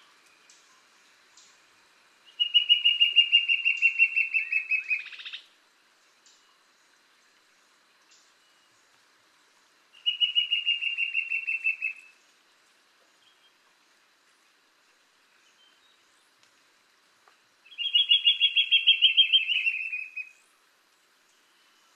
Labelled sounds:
Western Fire-eye (Pyriglena maura)